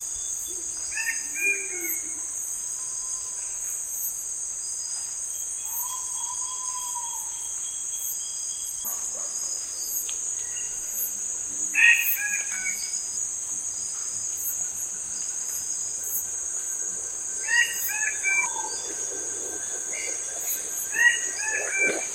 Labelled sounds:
Sombre Kingfisher (Todiramphus funebris)
- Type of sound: call
- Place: Weda, Central Halmahera, North Maluku, Indonesia
- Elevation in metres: 200
- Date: 2013-09-17 07:30